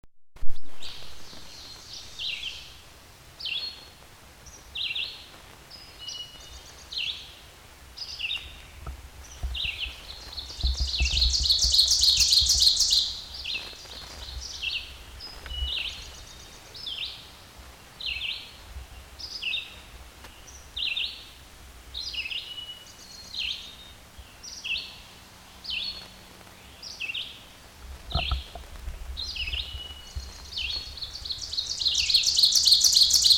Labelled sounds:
Red-eyed Vireo (Vireo olivaceus)
- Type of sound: song
- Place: Tillinghast Pond Management Area (near West Greenwich), Kent County, Rhode Island, United States
- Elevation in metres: 130
- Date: 2022-06-04 08:30